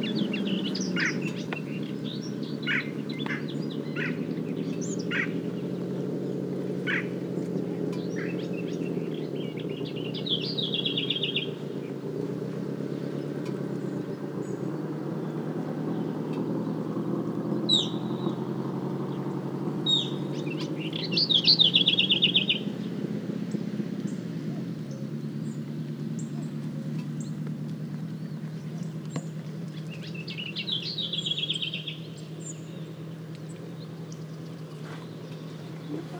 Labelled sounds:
Lesser Whitethroat (Curruca curruca)
- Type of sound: song